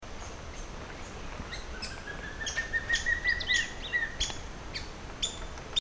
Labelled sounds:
Greyish Mourner (Rhytipterna simplex)
- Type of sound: call
- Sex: female
- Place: Chupinguaia, Rondônia, Brazil
- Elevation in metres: 340
- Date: 2014-03-19 09:00